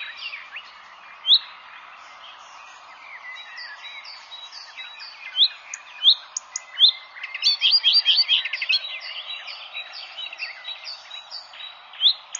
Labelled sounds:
Blyth's Reed Warbler (Acrocephalus dumetorum)